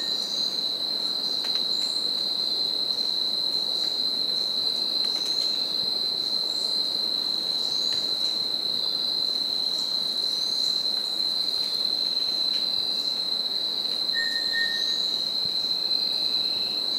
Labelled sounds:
Rufous-breasted Antthrush (Formicarius rufipectus)
- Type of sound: song